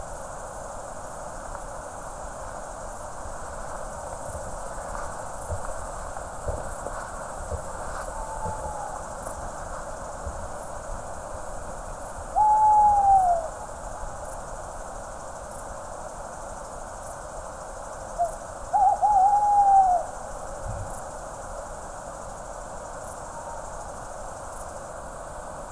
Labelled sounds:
Tawny Owl (Strix aluco)
- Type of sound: song